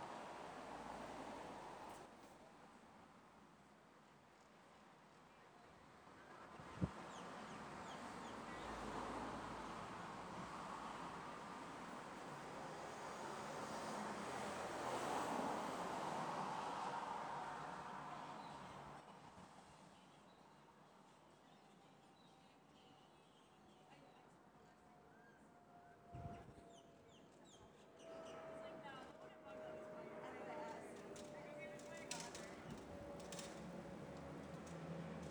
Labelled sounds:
Common Myna (Acridotheres tristis)
- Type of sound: song